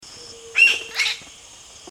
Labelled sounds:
Pale-crested Woodpecker (Celeus lugubris)
- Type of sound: call
- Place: Poconé, Mato Grosso, Brazil
- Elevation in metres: 120
- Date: 2020-11-02 08:30